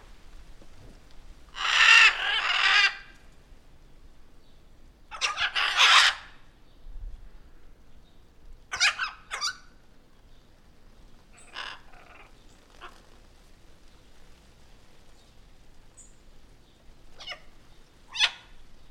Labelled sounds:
Blue-and-yellow Macaw (Ara ararauna)